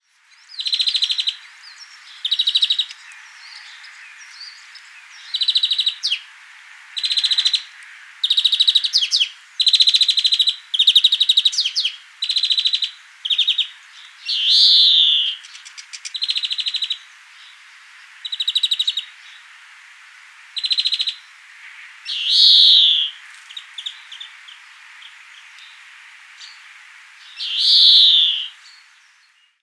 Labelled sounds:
European Greenfinch (Chloris chloris)
- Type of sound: song
- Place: Levanger, Levanger, Nord-Trøndelag, Norway
- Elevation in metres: 20
- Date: 2014-03-24 11:00